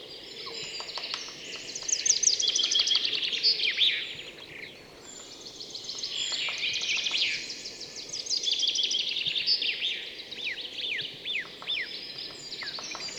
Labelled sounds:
Eurasian Three-toed Woodpecker (Picoides tridactylus)
- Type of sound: drumming
- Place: Bellefontaine, Jura, Bourgogne-Franche-Comté, France
- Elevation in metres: 1300
- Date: 2021-04-19 06:30